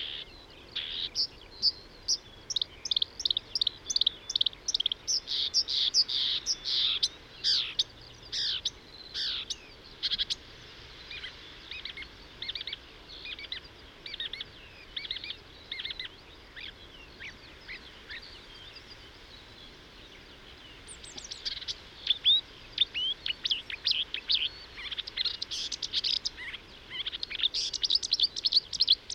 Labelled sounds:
Marsh Warbler (Acrocephalus palustris)
- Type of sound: song